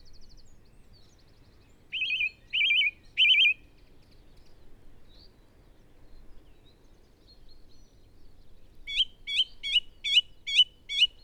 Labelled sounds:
Song Thrush (Turdus philomelos)
- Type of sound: song